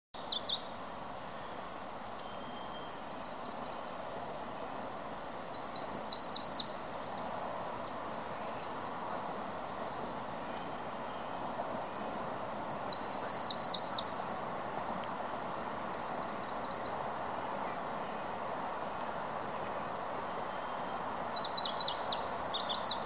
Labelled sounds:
American Yellow Warbler (Setophaga aestiva)
- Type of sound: call, song
- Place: Edmonton, Division No. 11, Alberta, Canada
- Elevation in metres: 650
- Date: 2019-05-26 12:30
- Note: Was in a well wooded area of deciduous and coniferous trees